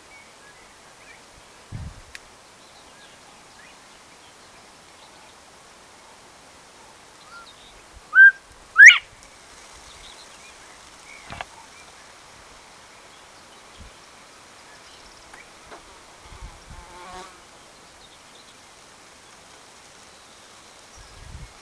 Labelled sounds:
Northern Bobwhite (Colinus virginianus)
- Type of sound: song